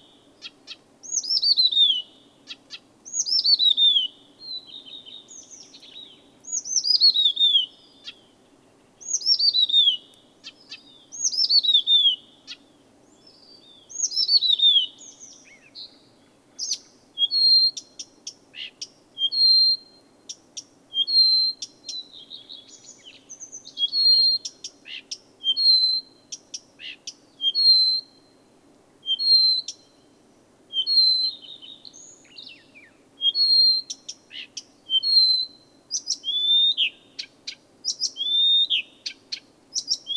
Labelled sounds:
Blyth's Reed Warbler (Acrocephalus dumetorum)